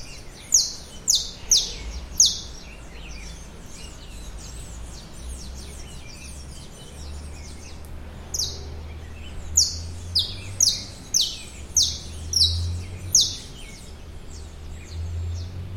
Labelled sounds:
Saffron Finch (Sicalis flaveola)
- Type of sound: song